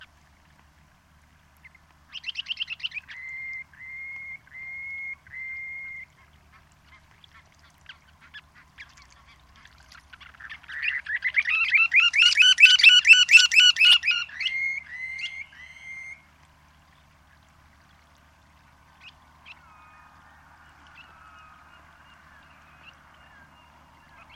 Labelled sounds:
Purple Sandpiper (Calidris maritima)
- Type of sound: song
- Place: Longyearbyen, Spitsbergen, Norway
- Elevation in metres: 50
- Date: 2014-06-01 17:45
- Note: +1C Overcast. Zoom H6 Telinga stereo